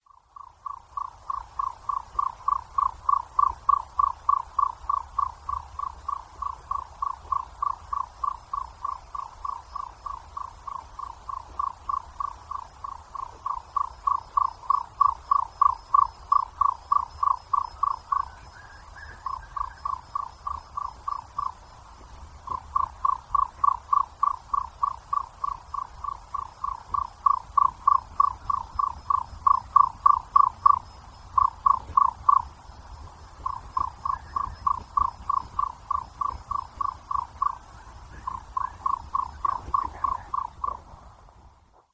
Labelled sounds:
Egyptian Nightjar (Caprimulgus aegyptius)
- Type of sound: song
- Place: Sabad Al-Ahmad Natural Reserve, Kuwait
- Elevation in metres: 60
- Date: 2012-03-01 21:00